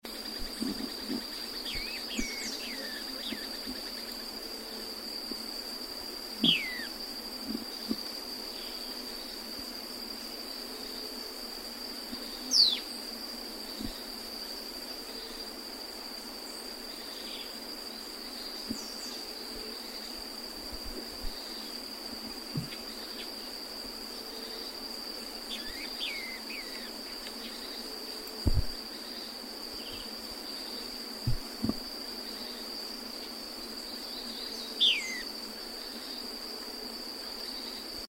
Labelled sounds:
Greenish Elaenia (Myiopagis viridicata)
- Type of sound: song
- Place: FLONA da Ipanema, Ipero, Brazil
- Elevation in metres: 550
- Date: 2011-02-16 10:00